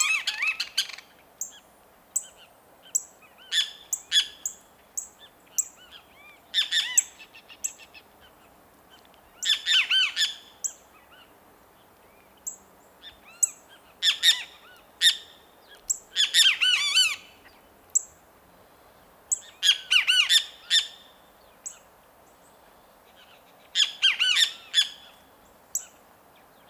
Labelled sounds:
Great Kiskadee (Pitangus sulphuratus)